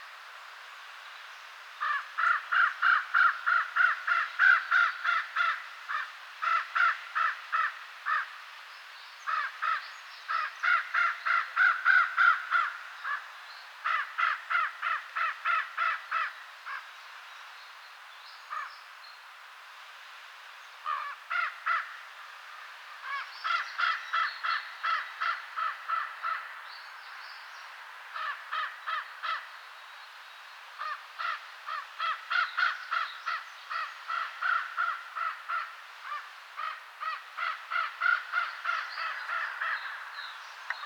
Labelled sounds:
Northern Raven (Corvus corax)